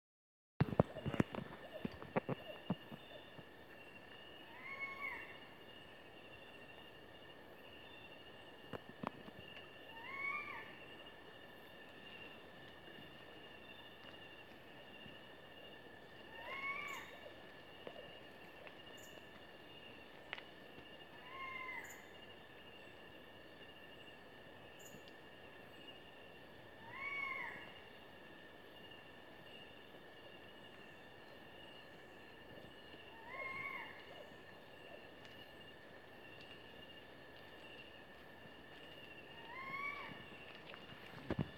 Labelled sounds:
Mottled Owl (Strix virgata)
- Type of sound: call
- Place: The Otun-Quimbaya Sanctuary, Colombia
- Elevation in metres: 1900
- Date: 2017-07-21 20:00